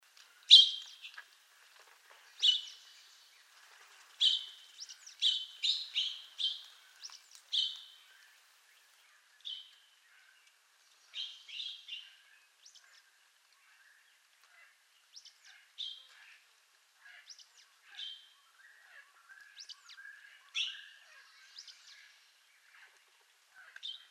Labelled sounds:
Mexican Jay (Aphelocoma wollweberi)
- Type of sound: call
- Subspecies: wollweberi
- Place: Rancho Santa Barbara, Sonora, Mexico
- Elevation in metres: 1200
- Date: 2018-05-13 07:15
- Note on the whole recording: calls from a flock of about five; Vallecito